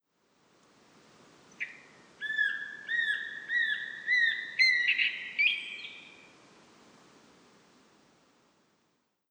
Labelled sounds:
Eurasian Pygmy Owl (Glaucidium passerinum)
- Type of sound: song, autumn song
- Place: Överrödå, Umeå, Västerbottens län, Sweden
- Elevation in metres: 280
- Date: 2021-10-09 06:00